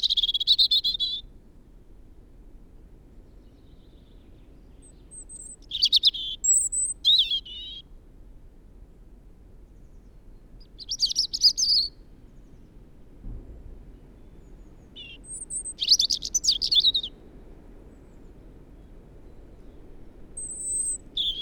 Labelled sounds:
European Robin (Erithacus rubecula)
- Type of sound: song